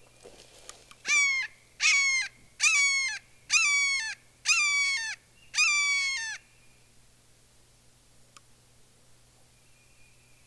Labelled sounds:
Red-shouldered Hawk (Buteo lineatus)
- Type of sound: call